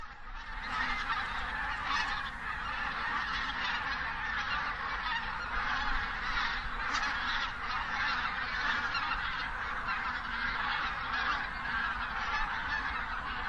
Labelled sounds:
Taiga Bean Goose (Anser fabalis)
- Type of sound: flight call
- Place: Gmina Krośnice (near Żeleźniki), Milicz County, Lower Silesian Voivodeship, Poland
- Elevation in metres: 120
- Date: 2013-03-02 10:17
- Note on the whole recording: Mixed flock over 8.000 geese